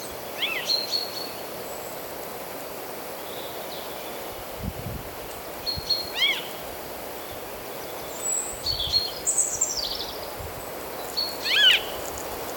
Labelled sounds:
Western Marsh Harrier (Circus aeruginosus)
- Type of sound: flight call
- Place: Dērvaniene, Nagļu pagasts, Rēzekne Municipality, Latvia
- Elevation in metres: 90
- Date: 2021-04-23 10:00